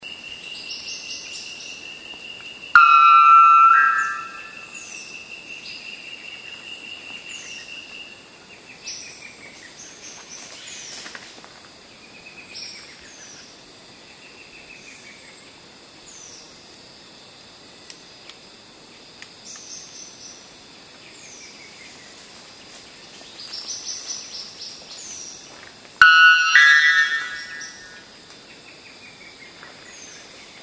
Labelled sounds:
White Bellbird (Procnias albus)
- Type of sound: song
- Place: Brownsweg, Brokopondo, Suriname
- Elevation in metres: 500
- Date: 2017-11-13 14:36